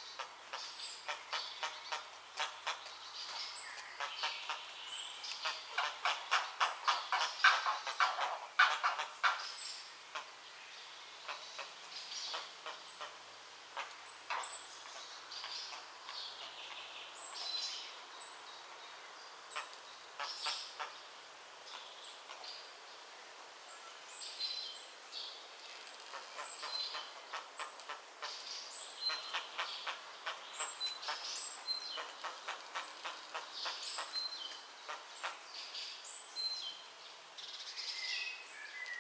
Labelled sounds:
Grey Heron (Ardea cinerea)